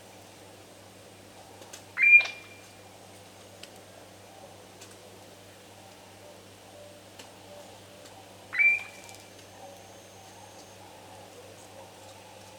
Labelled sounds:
Fork-tailed Drongo (Dicrurus adsimilis)
- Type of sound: call